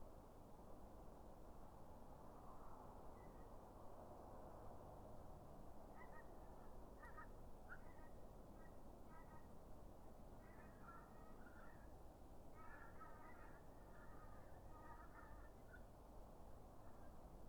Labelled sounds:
Pink-footed Goose (Anser brachyrhynchus)
- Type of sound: nocturnal flight call
- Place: Great Britain (near Huddersfield), West Yorkshire, England, United Kingdom
- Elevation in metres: 150
- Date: 2021-02-27 02:30